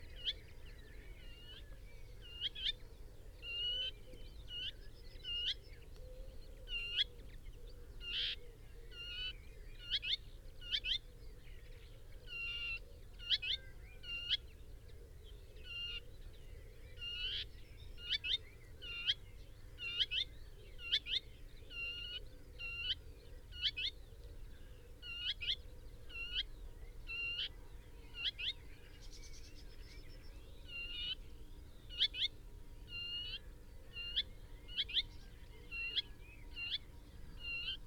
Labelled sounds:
Common Whitethroat (Curruca communis)
- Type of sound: call, song
- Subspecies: communis
- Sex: male
- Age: adult
- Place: Ryedale District, (near Helperthorpe), North Yorkshire, England, United Kingdom
- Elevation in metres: 80
- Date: 2019-06-15 07:46
- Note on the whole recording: Whitethroat call ... song ... not filtered ... parabolic ... background noise